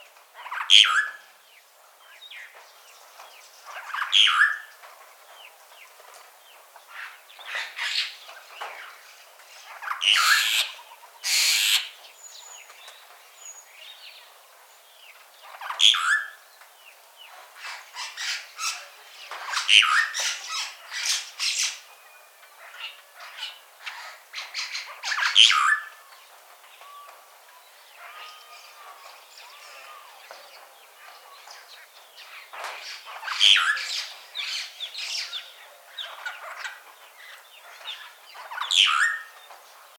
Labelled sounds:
Rüppell's Starling (Lamprotornis purpuroptera)
- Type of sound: song